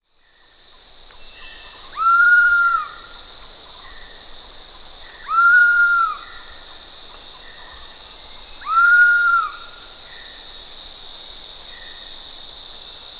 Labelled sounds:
Giant Pitta (Hydrornis caeruleus)
- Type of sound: song
- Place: Malua, Sabah, Borneo, Malaysia
- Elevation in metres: 300